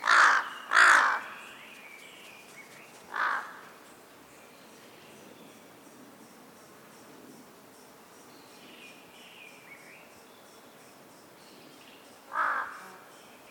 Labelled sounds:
Large-billed Crow (Corvus macrorhynchos)
- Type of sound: call
- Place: Sunchang, Jeollabuk-do, South Korea
- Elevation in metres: 460
- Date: 2020-06-26 17:56